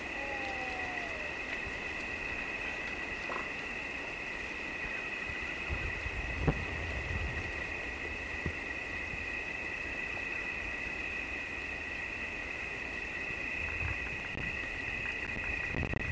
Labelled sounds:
Fea's Petrel (Pterodroma feae)